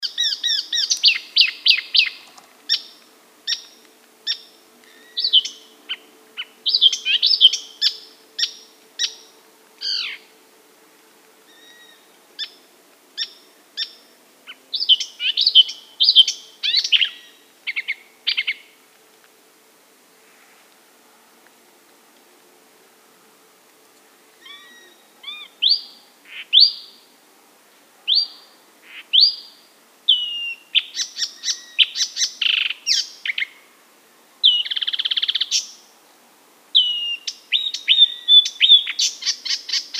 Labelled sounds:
Marsh Warbler (Acrocephalus palustris)
- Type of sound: song
- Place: Binnenveld, Wageningen, Netherlands
- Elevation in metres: 6
- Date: 2012-07-01 0:30